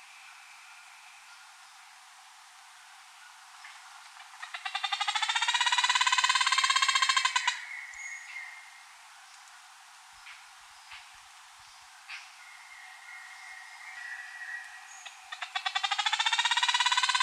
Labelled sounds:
Peruvian Recurvebill (Syndactyla ucayalae)
- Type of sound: song